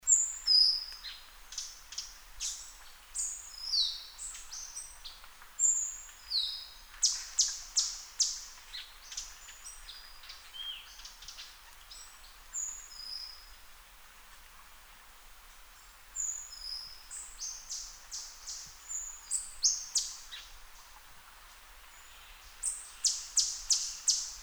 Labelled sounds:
Scaly-breasted Hummingbird (Phaeochroa cuvierii)
- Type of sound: song
- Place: Chan Chich lodge, Belize
- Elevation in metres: 140
- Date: 2019-03-07 11:15